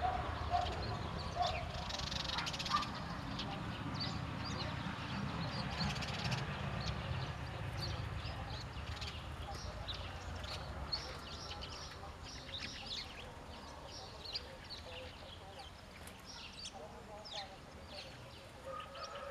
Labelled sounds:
Eurasian Tree Sparrow (Passer montanus)